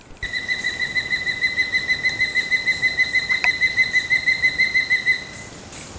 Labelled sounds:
Great Black Hawk (Buteogallus urubitinga)
- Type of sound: call
- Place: Junglaven area, Amazonas, Venezuela
- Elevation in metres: 100
- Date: 1993-11-01
- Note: ID certainty 100%. (Archiv. tape 5 side B track 38 seq. A)